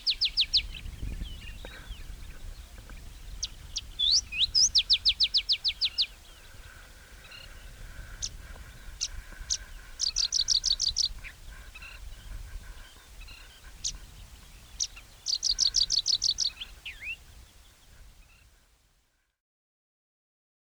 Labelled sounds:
Horsfield's Bush Lark (Mirafra javanica)
- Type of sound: song